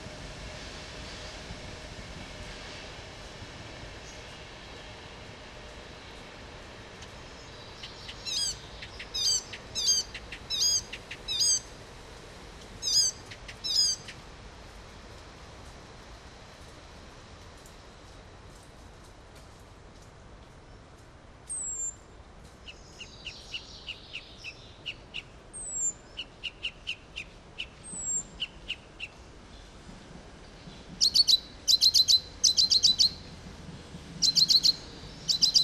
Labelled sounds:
Icterine Warbler (Hippolais icterina)
- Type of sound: song